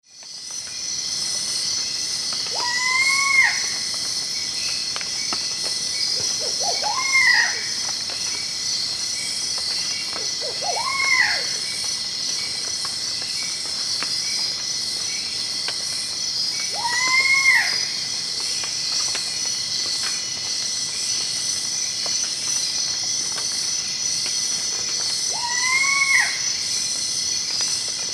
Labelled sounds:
Mottled Owl (Strix virgata)
- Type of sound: call
- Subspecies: virgata
- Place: Esmeraldas: right bank Rio Santiago, above Estero Pote 7 km E Playa de Oro, Ecuador
- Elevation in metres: 200
- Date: 1999-10-20 18:35